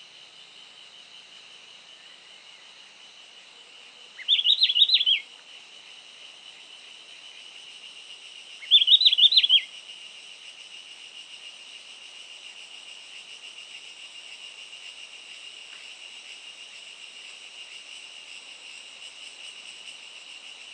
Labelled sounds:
Chin Hills Wren-Babbler (Spelaeornis oatesi)
- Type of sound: song